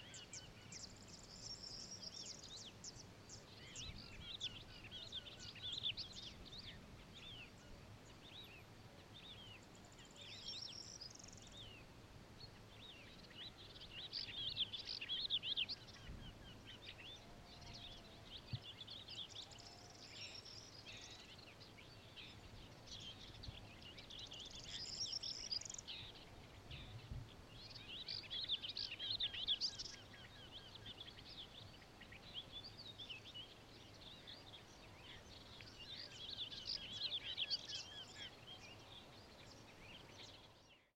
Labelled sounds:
Eurasian Wryneck (Jynx torquilla)
- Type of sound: song